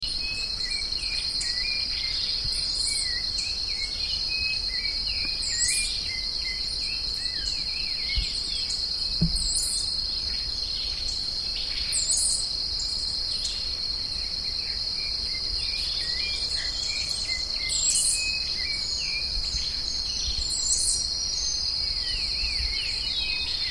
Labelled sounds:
Uniform Finch (Haplospiza unicolor)
- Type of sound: song
- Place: Rio da Prata, Vila Flores, Rio Grande do Sul, Brazil
- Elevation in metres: 330
- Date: 2008-12-02